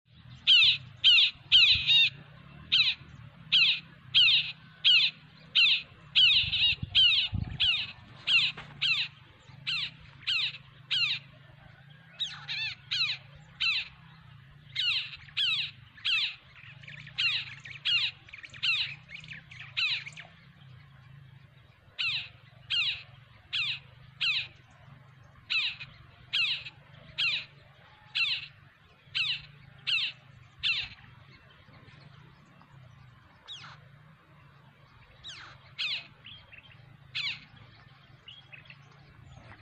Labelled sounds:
Northern Pied Babbler (Turdoides hypoleuca)
- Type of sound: song
- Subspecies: hypoleuca
- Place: Mandegee farm, oloitoktok, Kenya
- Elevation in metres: 1500
- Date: 2022-06-22 14:49